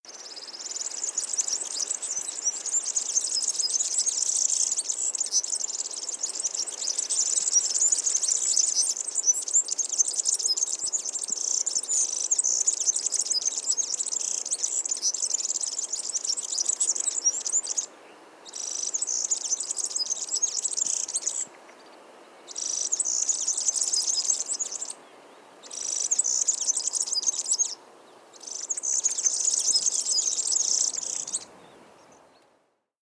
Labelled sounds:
European Serin (Serinus serinus)
- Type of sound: song
- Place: S´Albufera, Mallorca, Spain
- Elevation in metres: 0
- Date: 2018-04-06 10:00